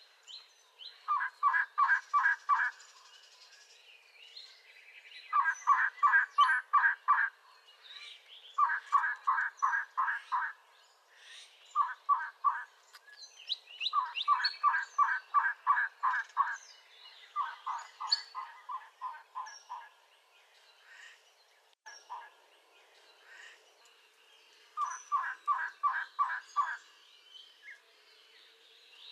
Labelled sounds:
Elegant Trogon (Trogon elegans)
- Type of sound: song